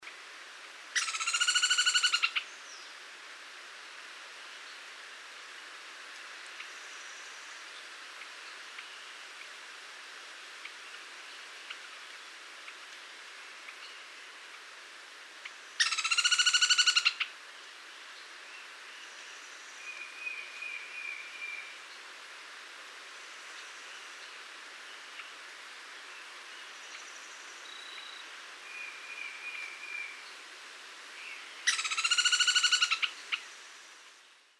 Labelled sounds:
Sepia-capped Flycatcher (Leptopogon amaurocephalus)
- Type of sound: song
- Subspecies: amaurocephalus
- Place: Parque do Zizo, Sao Paulo state, Brazil
- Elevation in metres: 650
- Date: 2006-11-07 06:10